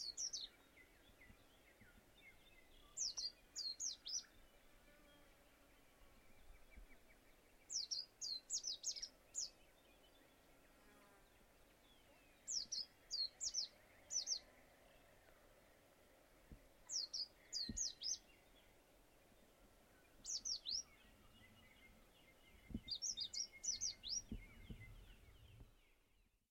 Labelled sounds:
Warbling White-eye (Zosterops japonicus)
- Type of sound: song